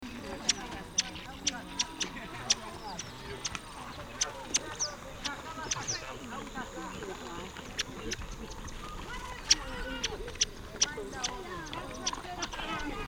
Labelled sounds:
White-winged Widowbird (Euplectes albonotatus)
- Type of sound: call
- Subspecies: eques
- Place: Lake Boyo marshes, Ethiopia
- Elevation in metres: 1900
- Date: 2015-01-09 16:50
- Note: calls from a non-breeding plumaged male bird perched on a wire along a dike surrounded by open wetlands. Lots and lots of talking by local children in the background unfortunately